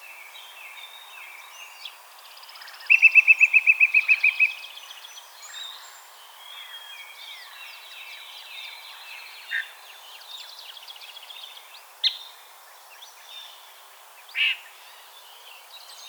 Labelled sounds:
Yellow-breasted Chat (Icteria virens)
- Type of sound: song